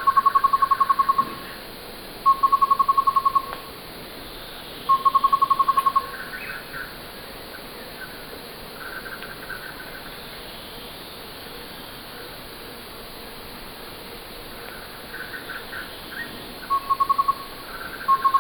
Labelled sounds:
Yellow-rumped Tinkerbird (Pogoniulus bilineatus)
- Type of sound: song